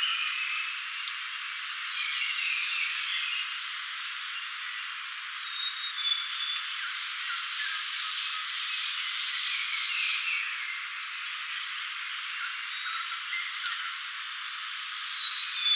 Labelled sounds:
Swynnerton's Robin (Swynnertonia swynnertoni)